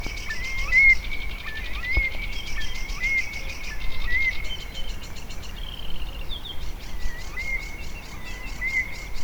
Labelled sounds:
Eurasian Curlew (Numenius arquata)
- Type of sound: flight call
- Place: Brandenburg (near Gartz (Oder)), Gryfino County, Brandenburg, Germany
- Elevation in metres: 0
- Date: 2017-05-19 20:30